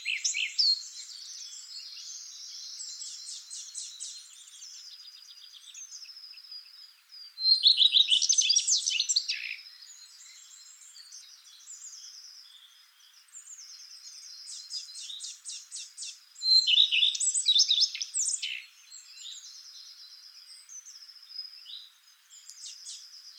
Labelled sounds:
Common Redstart (Phoenicurus phoenicurus)
- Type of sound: song